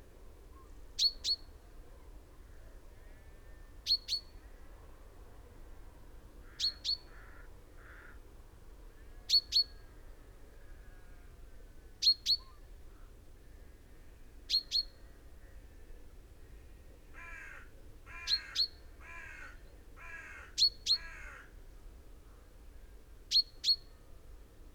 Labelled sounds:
Common Chaffinch (Fringilla coelebs)